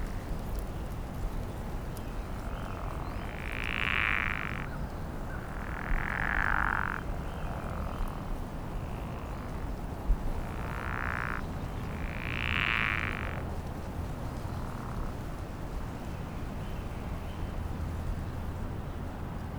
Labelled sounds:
Pickerel Frog (Lithobates palustris)
- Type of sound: advertisement call
- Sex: male
- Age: adult
- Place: GWNF, Bealer's Ferry Pond, Page County, Virginia, United States
- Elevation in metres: 200
- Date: 2024-03-28 12:13